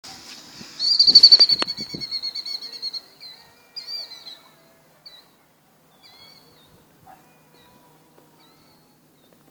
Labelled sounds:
Killdeer (Charadrius vociferus)
- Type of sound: flight call
- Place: Finca Cashapa, Rio Amarillo, Sta. Rita de Copán, Honduras
- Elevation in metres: 700
- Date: 2014-11-28 10:30